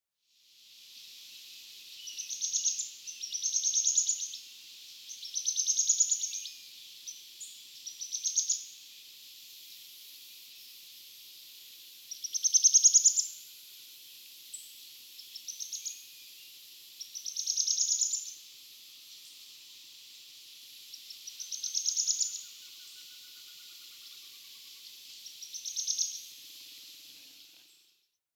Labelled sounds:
Plain Xenops (Xenops minutus)
- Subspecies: ridgwayi